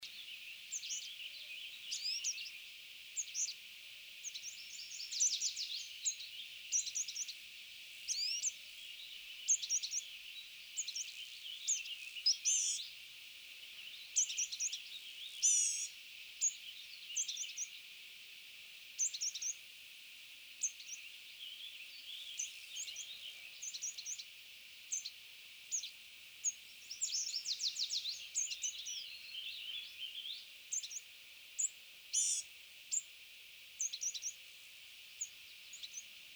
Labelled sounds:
Blue-grey Gnatcatcher (Polioptila caerulea)
- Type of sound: song
- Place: Palmyra, NJ, United States
- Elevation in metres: 0
- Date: 2013-05-01 14:00